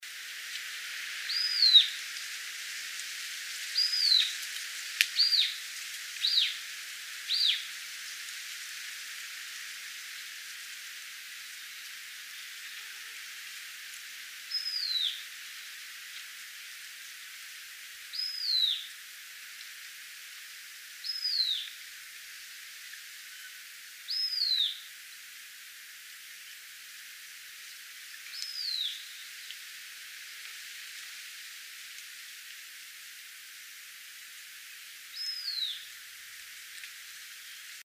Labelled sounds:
Stripe-backed Antbird (Myrmorchilus strigilatus)
- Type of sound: chamado
- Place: Reservas legais/Brandão, Cuite-PB, Paraíba, Brazil
- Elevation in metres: 450
- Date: 2014-04-24 07:05